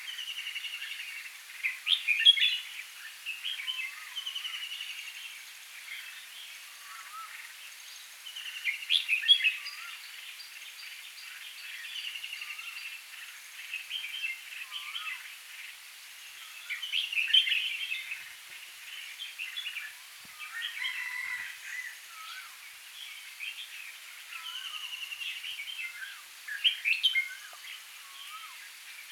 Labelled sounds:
Red-whiskered Bulbul (Pycnonotus jocosus)
- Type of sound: call, song
- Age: adult
- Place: Kaeng Krachan. Nana Resort and adjacent farmland, Thailand
- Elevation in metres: 60
- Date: 2023-02-13 08:52